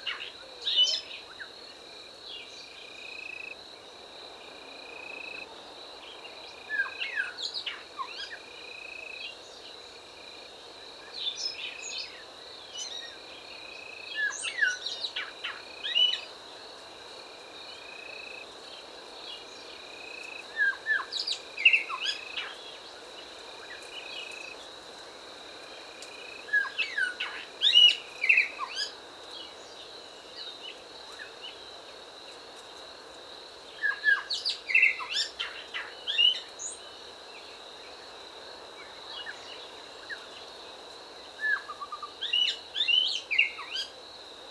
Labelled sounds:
Blue Mockingbird (Melanotis caerulescens)
- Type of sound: song